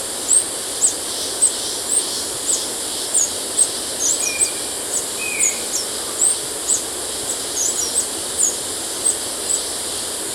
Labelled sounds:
Stripe-throated Hermit (Phaethornis striigularis)
- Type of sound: song